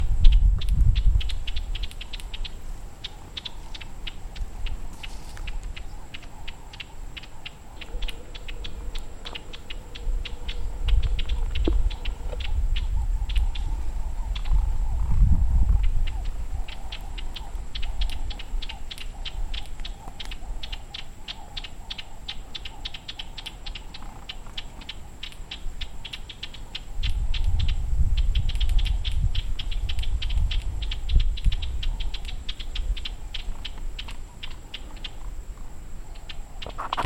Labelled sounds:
Chinspot Batis (Batis molitor)
- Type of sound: call
- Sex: female, male
- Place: Manyoni, Singida, Tanzania
- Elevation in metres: 1400
- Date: 2014-07-28 17:45
- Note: A pair record minutes before going to roost. Responding with excitement to the playback of their own call